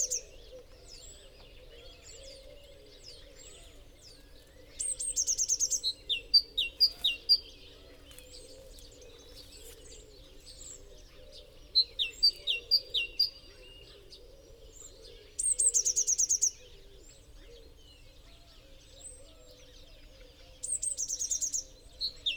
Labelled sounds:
Great Tit (Parus major)
- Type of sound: song